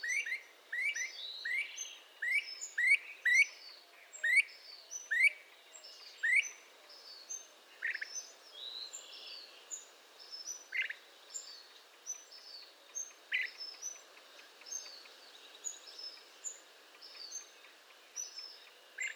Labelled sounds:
Brown-crested Flycatcher (Myiarchus tyrannulus)